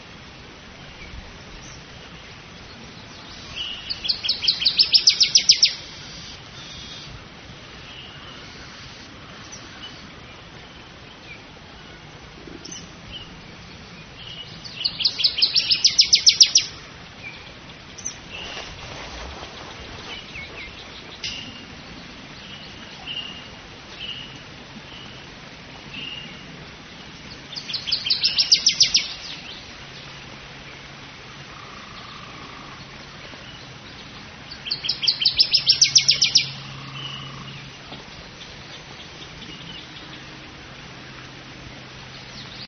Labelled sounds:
Northern Waterthrush (Parkesia noveboracensis)
- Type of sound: song